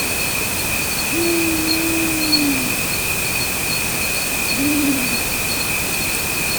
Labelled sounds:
Arabian Eagle-Owl (Bubo milesi)
- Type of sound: call
- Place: Wadi Darbat, Dhofar, Oman
- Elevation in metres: 280
- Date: 2017-12-25 19:00
- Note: Same individuum as in XC595546 A distant call in the rocks. orig: 29 s 48 kHz 16 bit wav mp3: 6 s 320 Kb/s setup: Sennheiser MKE 400 + dead cat +Samsung Galaxy A510 "Bat recorder"-App by Bill Kraus